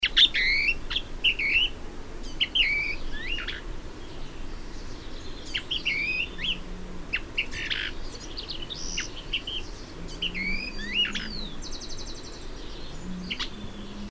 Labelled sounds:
Highland Elaenia (Elaenia obscura)
- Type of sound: song
- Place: Peru Acobamba 11°46'S - 74°47'W, Huancayo, Peru
- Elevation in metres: 2320
- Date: 2007-05-24